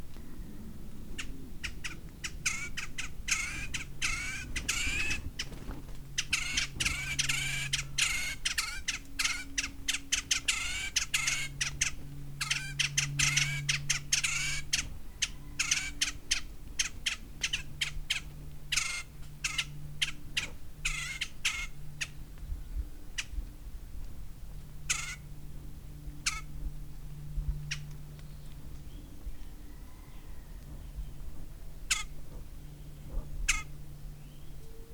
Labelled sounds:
Rufous Wren (Cinnycerthia unirufa)
- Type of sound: call
- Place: Guasca, Cundinamarca. Reserva Biológica Encenillo, Colombia
- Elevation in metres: 3000
- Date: 2016-01-07 07:00